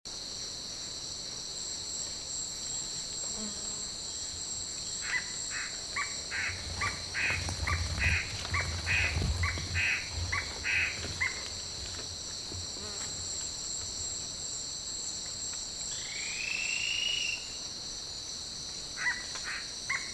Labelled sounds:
Grey Antbird (Cercomacra cinerascens)
- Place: PNN Chiribiquete, cunaré- Amú, Colombia
- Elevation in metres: 350
- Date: 2001-01-02